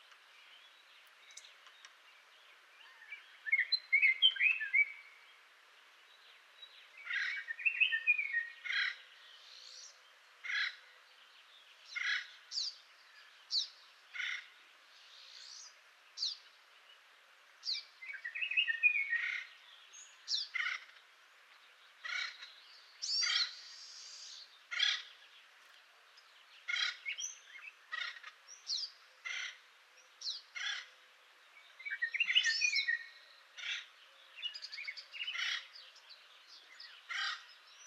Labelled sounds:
Scott's Oriole (Icterus parisorum)
- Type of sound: song